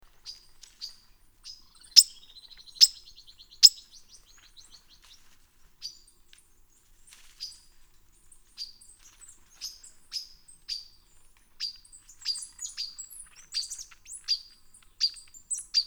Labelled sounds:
Buffy Tuftedcheek (Pseudocolaptes lawrencii)
- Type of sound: call
- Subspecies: lawrencii
- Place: Parque Nacional Tapanti, La Esperanza entrance, Cartago, Costa Rica
- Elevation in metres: 2700
- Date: 2011-02-09 09:40
- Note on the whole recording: natural vocalizations; these from a trio of birds moving around actively in the midstorey and calling nearly continuously. Song from another individual faintly audible in the background at the beginning of the cut